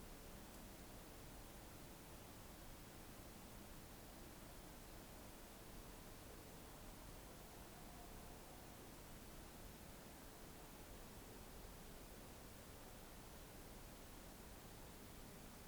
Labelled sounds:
European Nightjar (Caprimulgus europaeus)